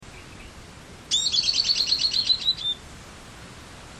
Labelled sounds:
Southern Beardless Tyrannulet (Camptostoma obsoletum)
- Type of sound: song
- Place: Banhado do Maçarico, Rio Grande, Rio Grande do Sul, Brazil
- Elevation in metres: 12
- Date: 2011-12-17 12:00